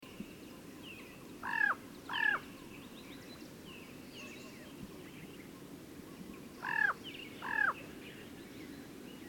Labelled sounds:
Fan-tailed Raven (Corvus rhipidurus)
- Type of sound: call
- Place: Ain Hamran, Oman
- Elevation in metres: 50
- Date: 2010-01-31 07:00
- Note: for the record